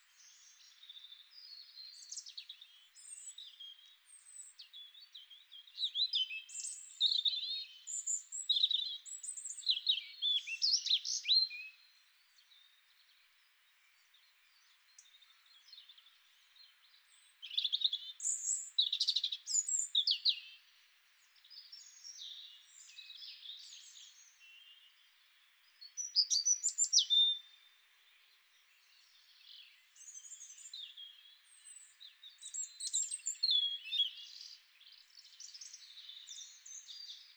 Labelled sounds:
European Robin (Erithacus rubecula)